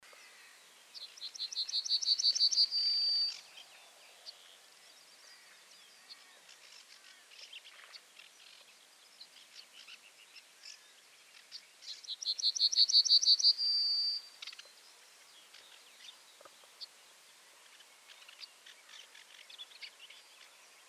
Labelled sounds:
Yellowhammer (Emberiza citrinella)
- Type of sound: song
- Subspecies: citrinella
- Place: Fen End Farm, (near Cottenham), Cambridgeshire, England, United Kingdom
- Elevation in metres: 0
- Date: 2019-07-25 06:15